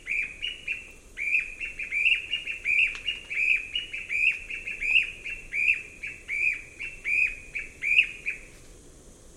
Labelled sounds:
White-breasted Mesite (Mesitornis variegatus)
- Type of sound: call
- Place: Ankarafantsika Nature Reserve, plateau, Madagascar
- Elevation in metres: 150
- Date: 2017-11-15 10:30